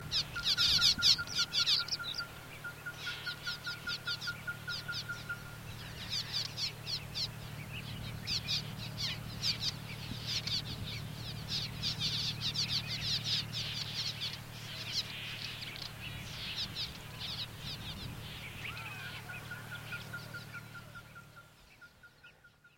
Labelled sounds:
Grey-rumped Swallow (Pseudhirundo griseopyga)
- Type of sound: flight call
- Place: Nyonié, Estuaire, Gabon
- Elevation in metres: 10
- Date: 2019-08-29 16:00
- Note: Groups flying over burned ground